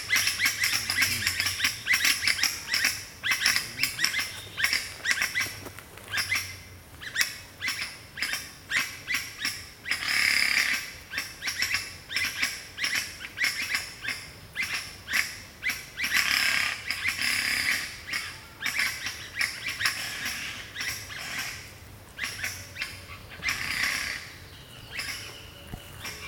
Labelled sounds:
Crested Guineafowl (Guttera pucherani)
- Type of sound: song
- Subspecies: verreauxi
- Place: Kibale (near Bigodi), Kamwenge, Western Region, Uganda
- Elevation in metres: 1200
- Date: 2023-07-02 10:30